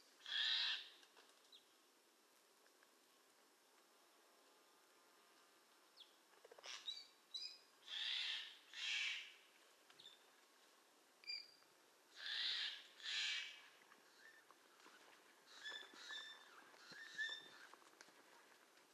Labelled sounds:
Steller's Jay (Cyanocitta stelleri)
- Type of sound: call